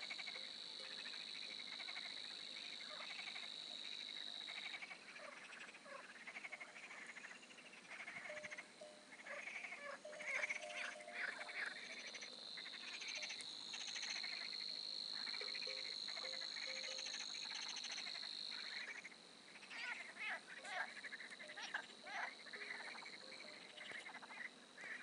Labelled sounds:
Savi's Warbler (Locustella luscinioides)
- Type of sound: song